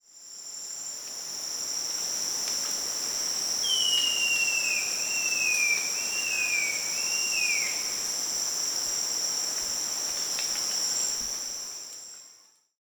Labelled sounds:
Cinereous Mourner (Laniocera hypopyrra)
- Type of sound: call
- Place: Roura, Crique Saint-Georges, French Guiana
- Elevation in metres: 10
- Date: 2024-02-23 11:00